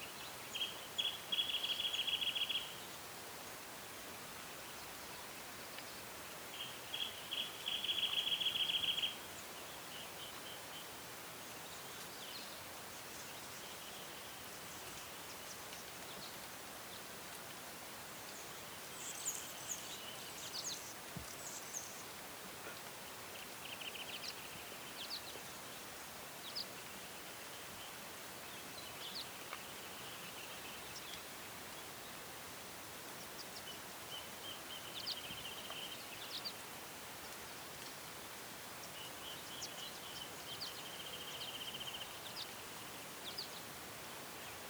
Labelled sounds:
Wrentit (Chamaea fasciata)
- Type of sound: song